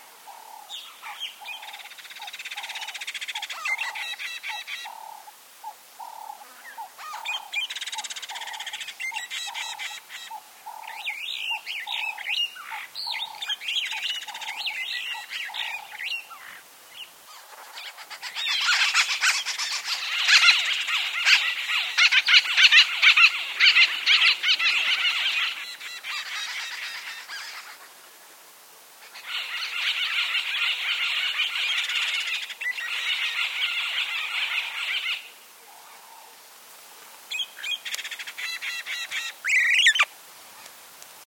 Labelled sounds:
Black-lored Babbler (Turdoides sharpei)
- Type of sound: call
- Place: Ndutu Safari Lodge, Ngorongoro, Arusha Region, Tanzania
- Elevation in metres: 1600
- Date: 2017-11-03 07:51
- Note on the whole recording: Definitely calling after 48s but I am not certain about the calls beforehand